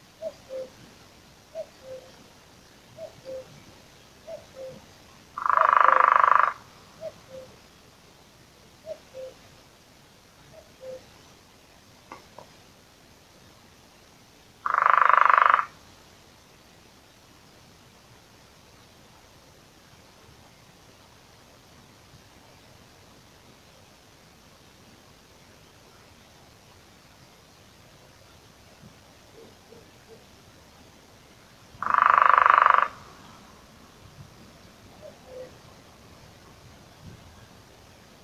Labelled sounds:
Lesser Spotted Woodpecker (Dryobates minor)
- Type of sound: drumming